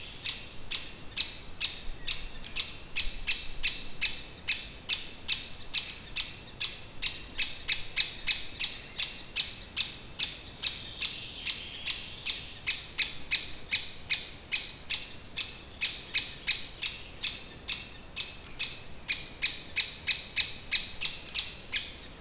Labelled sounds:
Great Spotted Woodpecker (Dendrocopos major)